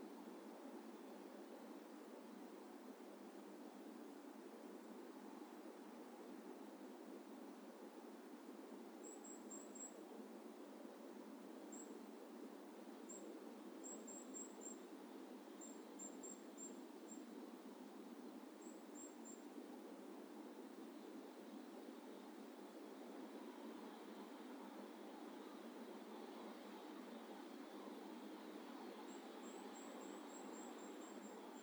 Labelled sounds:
Goldcrest (Regulus regulus)
- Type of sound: call